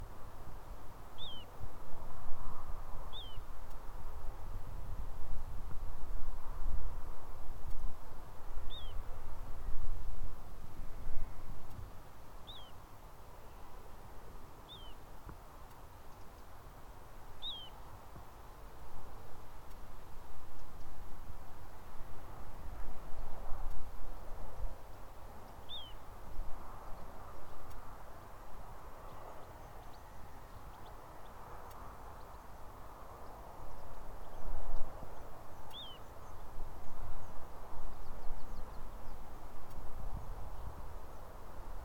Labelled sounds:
Little Ringed Plover (Charadrius dubius)
- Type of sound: call
- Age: juvenile
- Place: Great Britain (near Falkirk), Falkirk, Scotland, United Kingdom
- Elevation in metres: 10
- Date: 2021-07-16 18:30